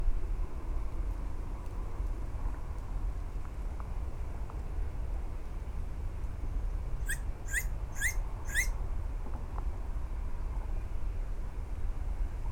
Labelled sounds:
Long-eared Owl (Asio otus)
- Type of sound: alarm call, begging call
- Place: Stellendam, Goeree-Overflakkee, Zuid-Holland, Netherlands
- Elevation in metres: 10
- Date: 2019-06-28 23:30